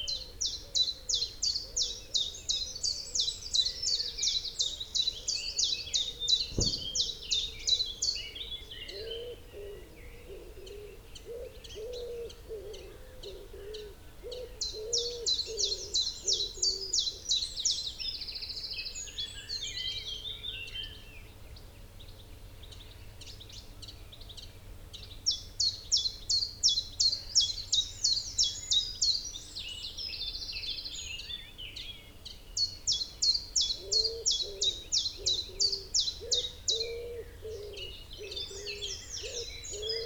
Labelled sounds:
Common Chiffchaff (Phylloscopus collybita)
- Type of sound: song